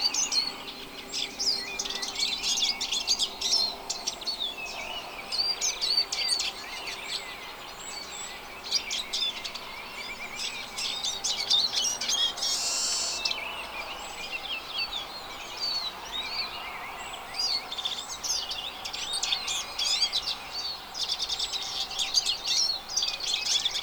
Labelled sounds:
Eurasian Siskin (Spinus spinus)
- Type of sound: song